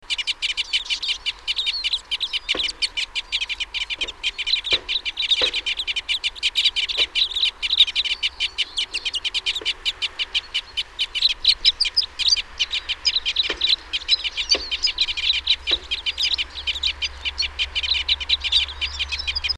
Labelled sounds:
Red Crossbill (Loxia curvirostra)
- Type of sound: call
- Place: Gmina Kościelisko (near Kościelisko), tatrzański, małopolskie, Poland
- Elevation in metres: 950
- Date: 2015-11-12 08:20